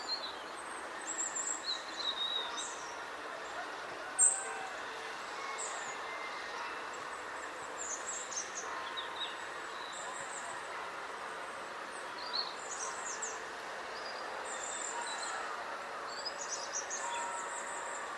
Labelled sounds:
European Robin (Erithacus rubecula)